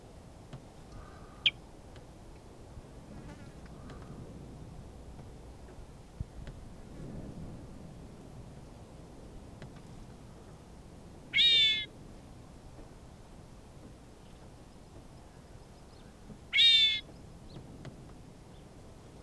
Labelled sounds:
Cape Longclaw (Macronyx capensis)
- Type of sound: call
- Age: adult
- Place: Kaalspruit, near De Brug, Bloemfontein, Free State, South Africa
- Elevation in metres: 1300
- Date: 2023-12-10 08:30